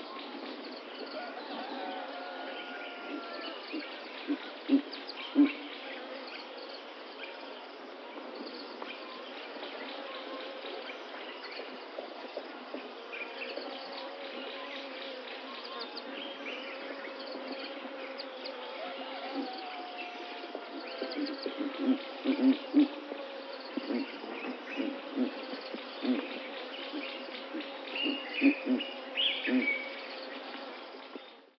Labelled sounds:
Verreaux's Eagle-Owl (Bubo lacteus)
- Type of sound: call